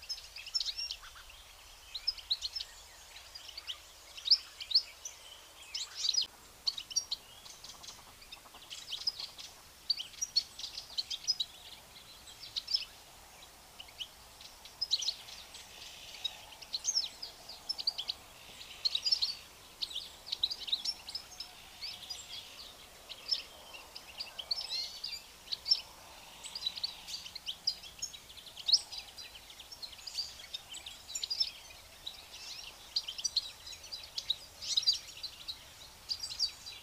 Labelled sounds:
Redwing (Turdus iliacus)
- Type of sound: call, subsong
- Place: charca de las doblas, sanlúcar la mayor, sevilla, andalucía, Spain
- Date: 2015-12-12
- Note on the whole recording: Songscape de zorzal alirrojo. Parte 4 de 4. Este invierno ha habido una irrupción de estas aves y se pueden oír y ver en mayor número de lo habitual. Esta charca es irrigada por el río Guadiamar que hace tiempo quedó contaminado por por el vertido de la presa de desechos de la mina de Aznalcóllar. Se hizo una restauración ambiental y se plantaron árboles y arbustos autóptonos formando un corredor verde que es actualmente una pieza de gran valor ecológico. La amplia charca de las doblas está rodeada por un gran cinturón de tarays, álamos y demás vegetación autóptona